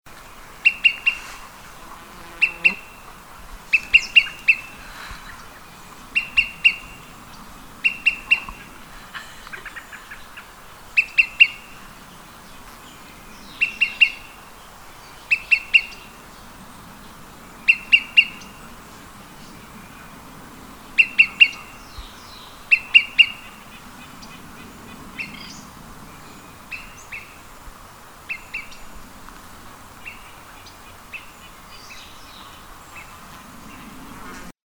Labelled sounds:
Olive-sided Flycatcher (Contopus cooperi)
- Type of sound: call
- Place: Rocky Point Bird Observatory, Metchosin, Vancouver Island, BC, Canada
- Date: 2012-07-24 08:00
- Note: good quality Recorded on a Marantz PMD661 recorder using a Sennheiser ME66 microphone